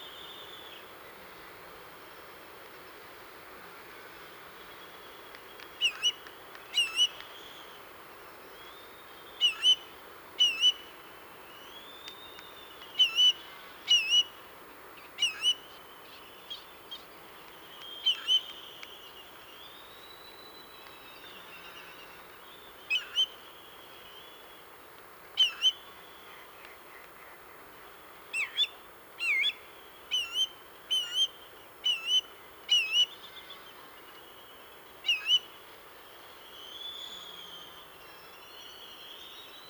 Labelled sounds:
Bristle-thighed Curlew (Numenius tahitiensis)
- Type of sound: call
- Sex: male
- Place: Sand Island, Midway Atoll, United States
- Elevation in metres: 10
- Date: 1997-12-27
- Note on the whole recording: Bristle-thighed curlew sound scape ... not filtered ... parabolic ... two step contact call can be heard amongst the laysans